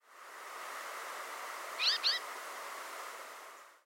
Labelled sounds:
Fieldfare (Turdus pilaris)
- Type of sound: nocturnal flight call
- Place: Groningen, Groningen, Groningen, Netherlands
- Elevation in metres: 0
- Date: 2019-11-09 02:00